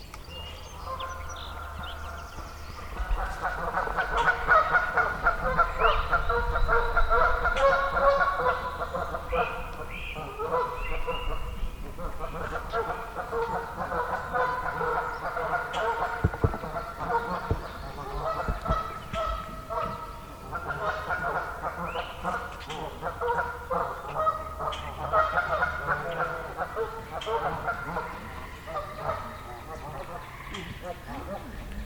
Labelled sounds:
Canada Goose (Branta canadensis)
- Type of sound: flight call
- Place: Lawrence Woods SNP, United States
- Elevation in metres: 320
- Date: 2018-05-06 13:10
- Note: Natural vocalizations as the birds flew overhead near the boardwalk